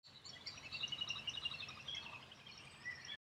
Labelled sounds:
Little Grebe (Tachybaptus ruficollis)
- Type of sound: song
- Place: Ascona, Locarno, Ticino, Switzerland
- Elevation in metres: 190
- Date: 2017-05-31 10:30